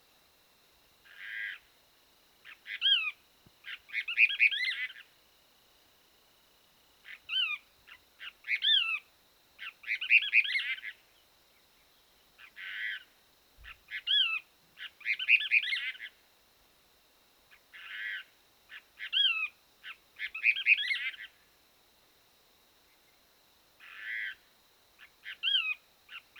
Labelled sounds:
Cassin's Kingbird (Tyrannus vociferans)